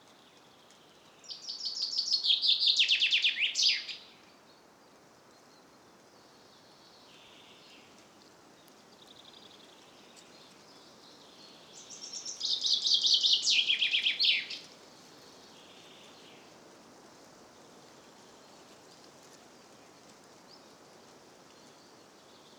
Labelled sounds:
Common Chaffinch (Fringilla coelebs)